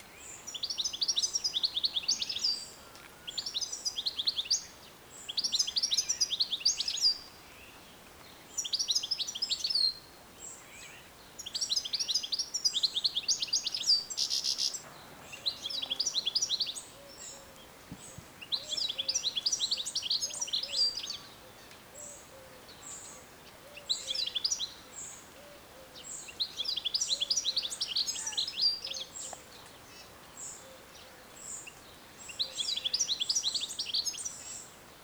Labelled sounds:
European Goldfinch (Carduelis carduelis)
- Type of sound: song
- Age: adult
- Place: Sáregres, Sárbogárd District, Fejér, Hungary
- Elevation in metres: 90
- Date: 2011-07-23 10:00
- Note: A single bang noise (about 1 second) from a gas cannon was cut out at 15 sec. A bushy patch of wood next to the fishponds